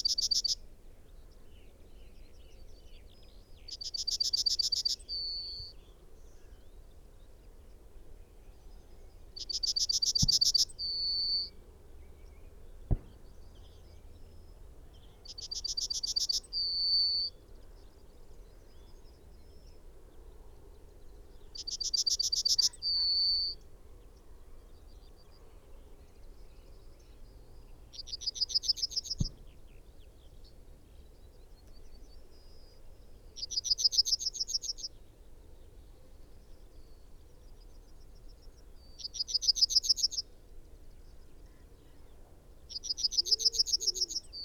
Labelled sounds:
Yellowhammer (Emberiza citrinella)